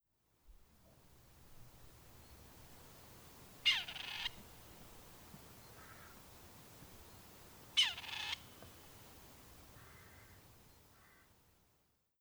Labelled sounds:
Grey Partridge (Perdix perdix)
- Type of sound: call
- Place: Montecristo, AQ, Italy
- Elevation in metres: 1600
- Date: 2018-07-12 16:30